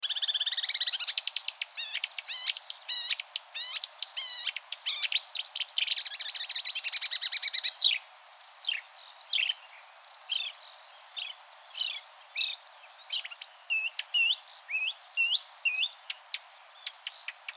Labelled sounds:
Marsh Warbler (Acrocephalus palustris)
- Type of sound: song
- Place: Shetland, United Kingdom
- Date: 2009-06-13